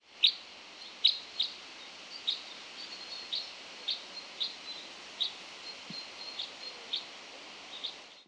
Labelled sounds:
Red Crossbill (Loxia curvirostra)
- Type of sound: flight call
- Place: RC-flygfältet, Vännäs Municipality, Västerbottens län, Sweden
- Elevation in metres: 80
- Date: 2021-07-11 15:30